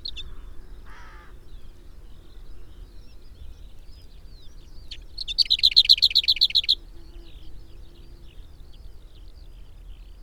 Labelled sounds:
Lesser Whitethroat (Curruca curruca)
- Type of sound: song